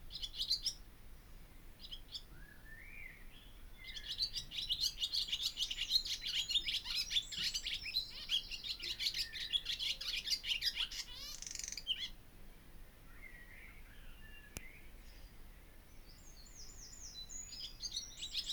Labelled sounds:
Barn Swallow (Hirundo rustica)
- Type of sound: song